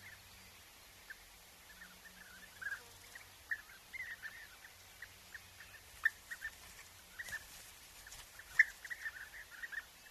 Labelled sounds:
European Bee-eater (Merops apiaster)